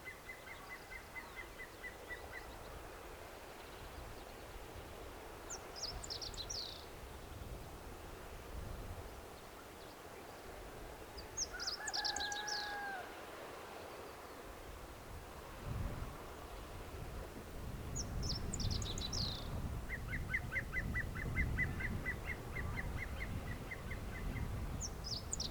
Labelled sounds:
Rock Bunting (Emberiza cia)
- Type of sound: song